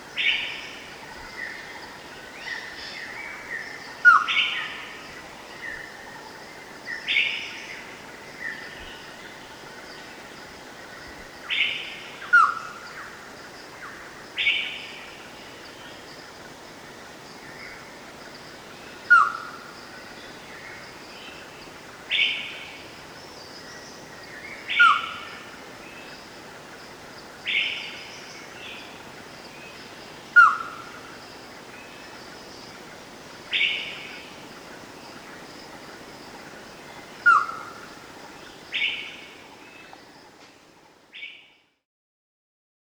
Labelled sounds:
Blue-rumped Pitta (Hydrornis soror)
- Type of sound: song